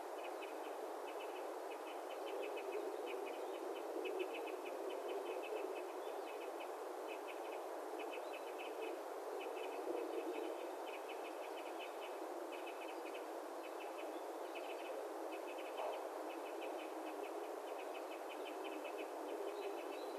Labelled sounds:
Red Crossbill (Loxia curvirostra)
- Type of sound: call